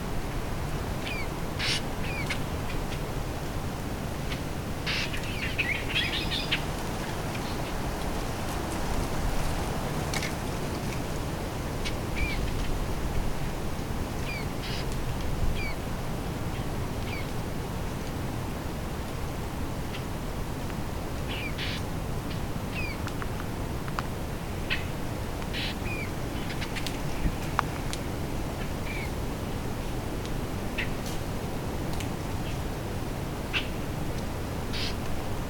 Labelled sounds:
Nauru Reed Warbler (Acrocephalus rehsei)
- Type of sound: call